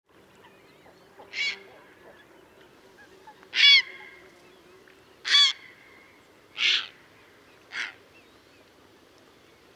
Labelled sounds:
Grey Heron (Ardea cinerea)
- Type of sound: call
- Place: Hornborgarsjön, Västergötland, Sweden
- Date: 2010-08-01 16:07
- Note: Calls from two juvenil